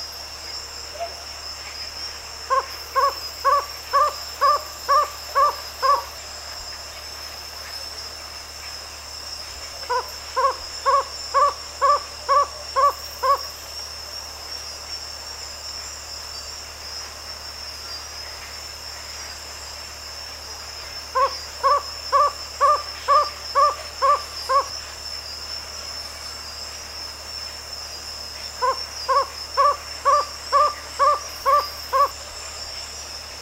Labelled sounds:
Torotoroka Scops Owl (Otus madagascariensis)
- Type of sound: song